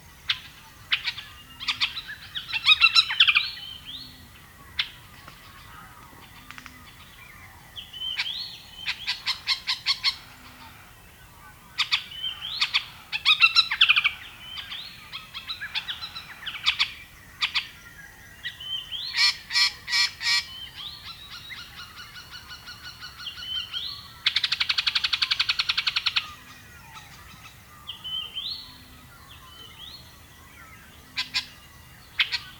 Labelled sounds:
Purple-gaped Honeyeater (Lichenostomus cratitius)